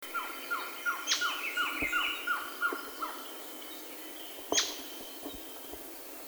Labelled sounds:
Atlantic Royal Flycatcher (Onychorhynchus swainsoni)
- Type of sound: call
- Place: Reserva, Paraná, Brazil
- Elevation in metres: 600
- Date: 2016-08-13 07:00
- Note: FCF1994 - Fonoteca Casa da Floresta